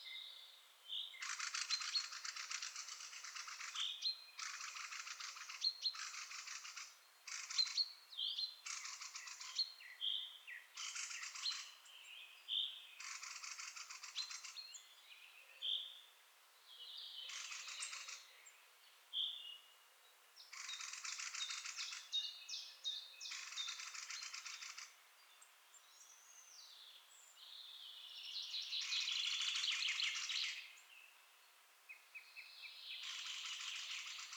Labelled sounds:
Mistle Thrush (Turdus viscivorus)
- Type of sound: alarm call